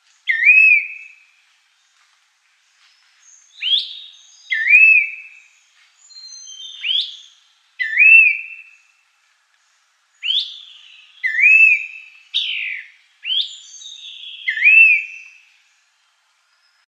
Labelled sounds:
Streaked Wren-Babbler (Gypsophila brevicaudata)
- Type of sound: song